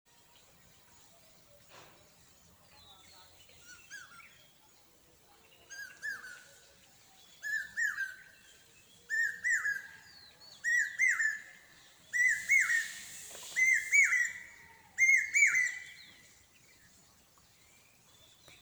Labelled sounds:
Common Hawk-Cuckoo (Hierococcyx varius)
- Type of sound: call
- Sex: male
- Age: adult
- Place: Sahyadri Conservation & Research Organization, Shirgaon, India
- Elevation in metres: 60
- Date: 2022-06-14 08:00
- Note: Calling from tall Eucalyptus tree